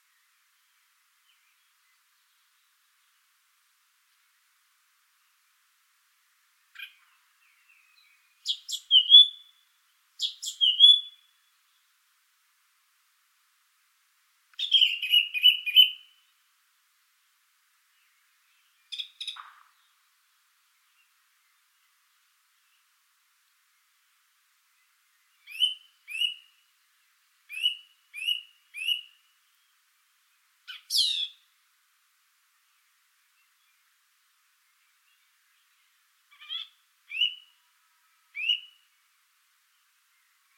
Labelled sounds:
Song Thrush (Turdus philomelos)
- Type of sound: song